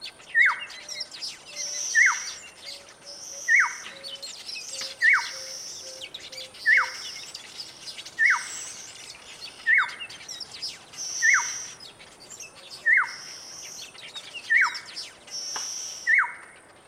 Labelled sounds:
Yellow-crowned Gonolek (Laniarius barbarus)
- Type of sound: song
- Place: Kataba1 (near Diannah), Bignona, Région de Ziguinchor, Senegal
- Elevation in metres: 0
- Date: 2023-12-14 12:00